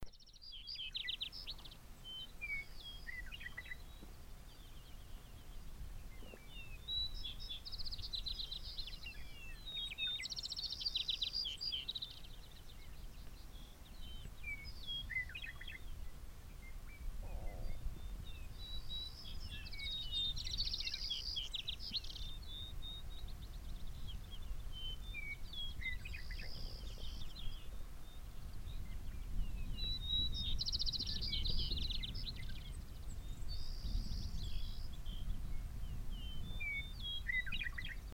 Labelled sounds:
Vesper Sparrow (Pooecetes gramineus)
- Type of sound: song
- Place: Kevin Rim, Toole County, Montana, United States
- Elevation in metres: 1200
- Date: 2015-05-09 07:55